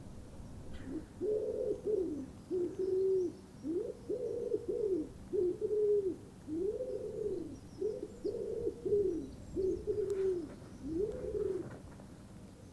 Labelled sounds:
Common Wood Pigeon (Columba palumbus)
- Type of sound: song
- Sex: male
- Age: adult
- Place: Landerneau, Finistère, Bretagne, France
- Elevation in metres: 70
- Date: 2024-03-17 07:30